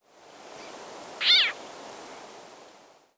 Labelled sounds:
Mourning Sierra Finch (Rhopospina fruticeti)
- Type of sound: call, llamado alternativo, alternative call
- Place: Paso San Pedro-Vergara (Cruce Planchon), Chile
- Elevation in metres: 1700
- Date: 2023-04-09 11:30